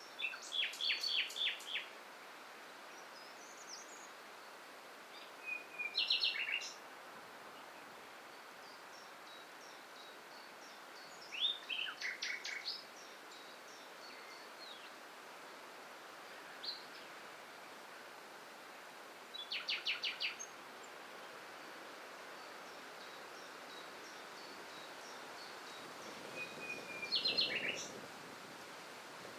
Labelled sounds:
Common Nightingale (Luscinia megarhynchos)
- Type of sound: song